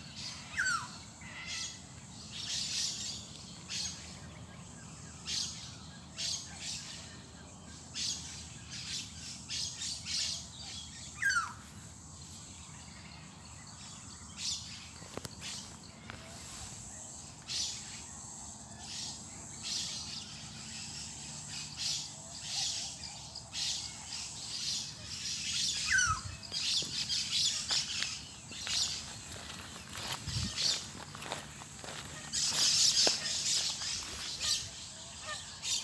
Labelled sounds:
Varied Lorikeet (Psitteuteles versicolor)
- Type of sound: call